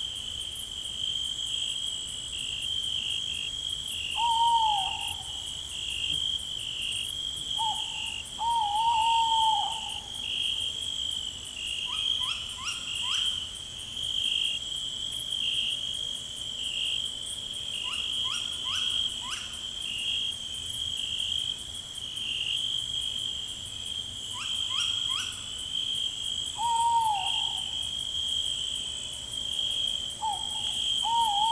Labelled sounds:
Tawny Owl (Strix aluco)